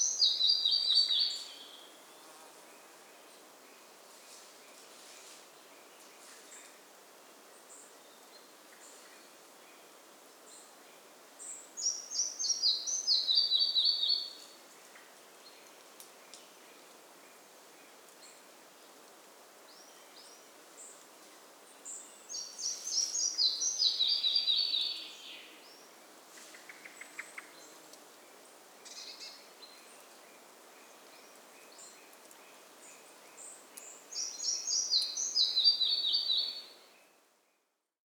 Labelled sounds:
Red-breasted Flycatcher (Ficedula parva)
- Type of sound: song